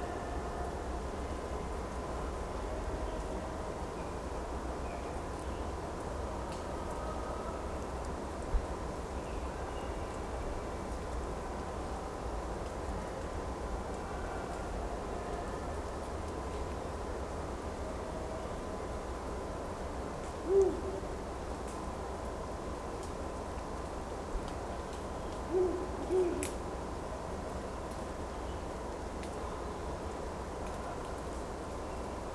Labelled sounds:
Ural Owl (Strix uralensis)